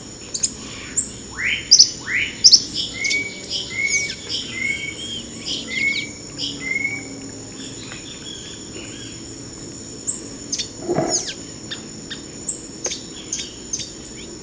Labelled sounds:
Scaly-breasted Hummingbird (Phaeochroa cuvierii)
- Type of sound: song